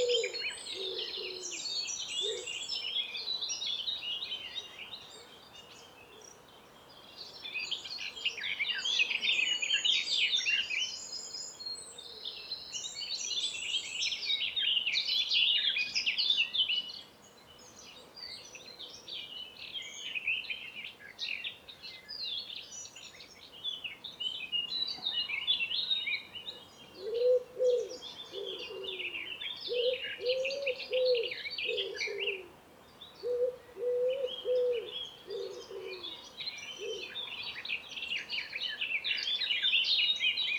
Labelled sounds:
Garden Warbler (Sylvia borin)
- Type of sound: song